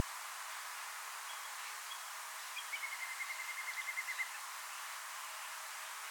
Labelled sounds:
Little Grebe (Tachybaptus ruficollis)
- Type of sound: flight call
- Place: Maarn, Utrechtse Heuvelrug, Utrecht, Netherlands
- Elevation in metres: 10
- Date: 2019-03-28 03:00